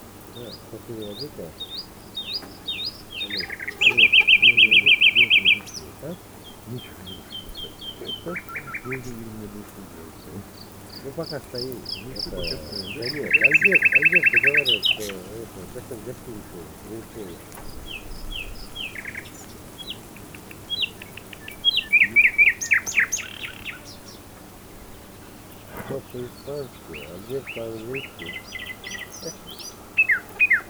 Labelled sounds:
Common Nightingale (Luscinia megarhynchos)
- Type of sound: song